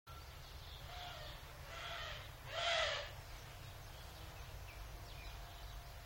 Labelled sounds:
Eurasian Collared Dove (Streptopelia decaocto)
- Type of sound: flight call
- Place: oualidia, el jadida, marruecos, Morocco
- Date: 2017-06-21
- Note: Grabado desde la casa donde unos amigos y yo nos alojábamos en un pueblecito costero rodeado de marismas y campos de cultivo